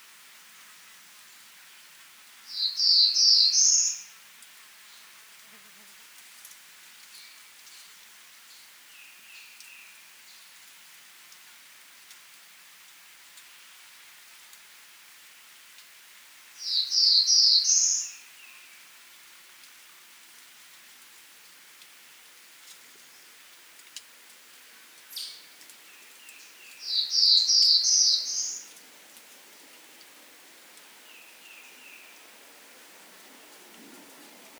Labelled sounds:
Black-throated Blue Warbler (Setophaga caerulescens)
- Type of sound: song